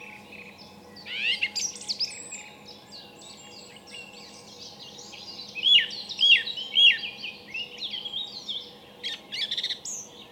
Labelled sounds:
Song Thrush (Turdus philomelos)
- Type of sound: song
- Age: adult
- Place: Gmina Święciechowa (near Tarnowa Łąka), Leszno County, Greater Poland Voivodeship, Poland
- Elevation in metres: 90
- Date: 2022-04-14 07:00
- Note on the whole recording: Mixed wet deciduous forest. Left recorder. No edit